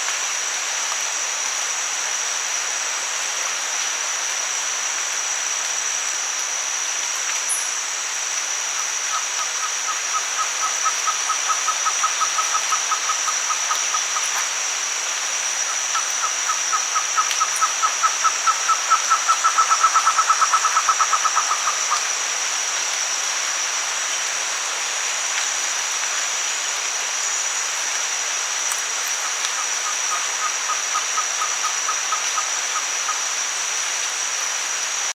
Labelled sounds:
Baird's Trogon (Trogon bairdii)
- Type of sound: song